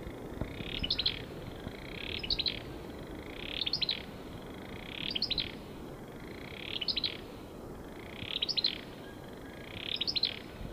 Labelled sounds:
Tawny-crowned Pygmy Tyrant (Euscarthmus meloryphus)
- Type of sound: song